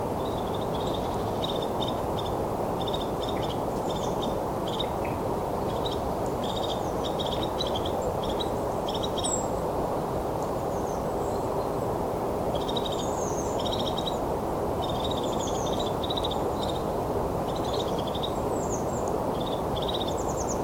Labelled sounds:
European Crested Tit (Lophophanes cristatus)
- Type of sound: call
- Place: Gothenburg, Gothenburg Municipality, Västra Götaland County, Sweden
- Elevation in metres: 80
- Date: 2022-01-10 10:30